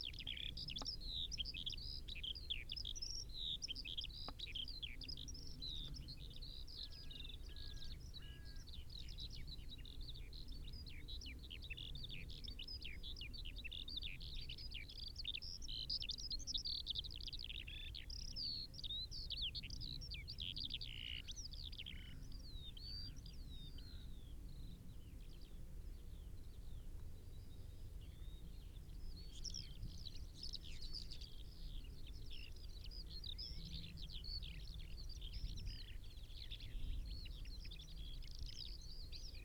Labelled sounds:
Eurasian Skylark (Alauda arvensis)
- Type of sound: song